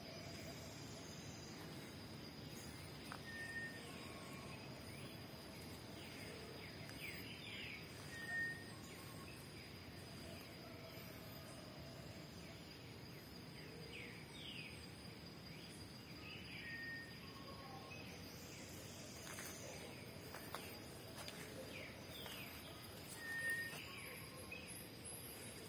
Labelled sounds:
Niceforo's Wren (Thryophilus nicefori)
- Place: Bucaramanga, Bucaramanga, Santander, Colombia
- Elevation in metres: 1100
- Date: 2021-03-28 06:30